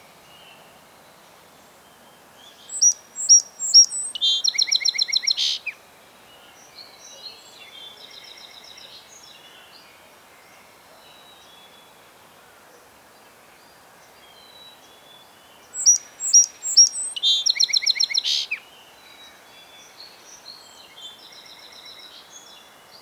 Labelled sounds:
Song Sparrow (Melospiza melodia)
- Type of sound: song